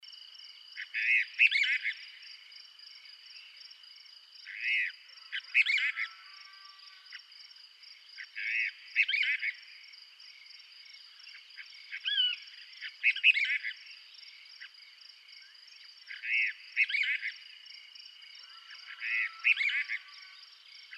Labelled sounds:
Cassin's Kingbird (Tyrannus vociferans)
- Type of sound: dawn song
- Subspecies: vociferans
- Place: Portal, Arizona, United States
- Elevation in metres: 1400
- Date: 2015-06-22 04:37